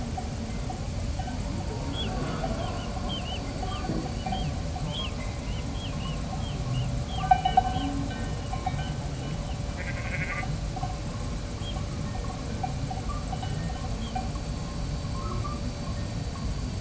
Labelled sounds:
Little Ringed Plover (Charadrius dubius)
- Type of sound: nocturnal flight call
- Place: Sare, Pyrénées-Atlantiques, Nouvelle-Aquitaine, France
- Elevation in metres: 440
- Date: 2021-08-24 21:37